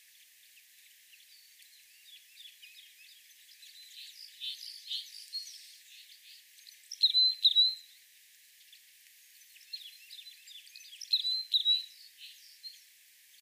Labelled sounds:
Red Crossbill (Loxia curvirostra)
- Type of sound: song